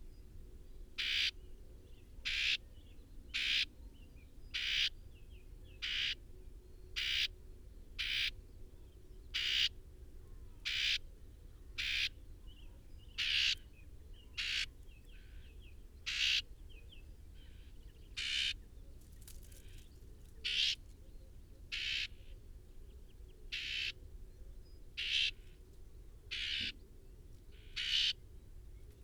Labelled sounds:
Common Whitethroat (Curruca communis)
- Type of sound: call